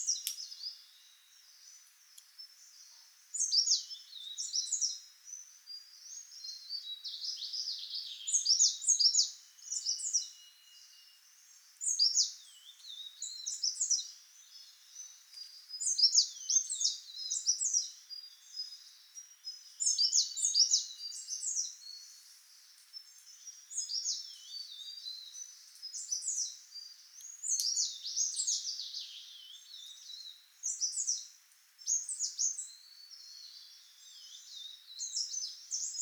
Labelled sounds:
Ashy-throated Warbler (Phylloscopus maculipennis)